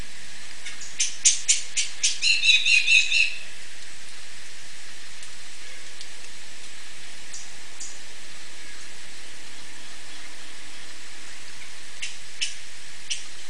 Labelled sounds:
Red-crowned Ant Tanager (Habia rubica)
- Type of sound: song
- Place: Salete, Santa Catarina, Brazil
- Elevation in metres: 480
- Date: 2011-06-05 16:06